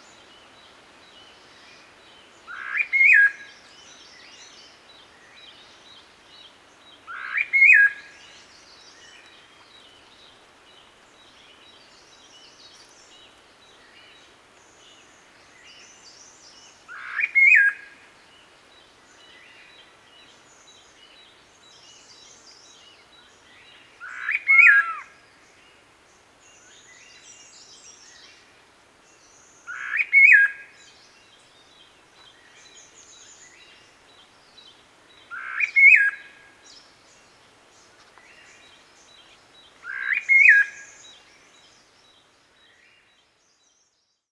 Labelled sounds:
Silver-eared Laughingthrush (Trochalopteron melanostigma)
- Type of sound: song